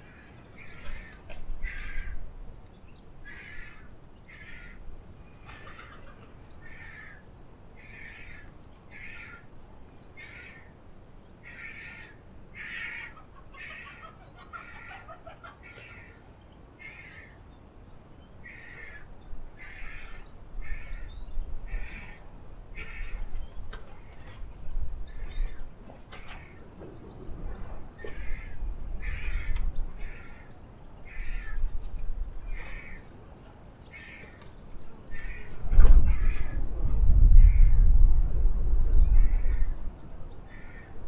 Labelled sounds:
Griffon Vulture (Gyps fulvus)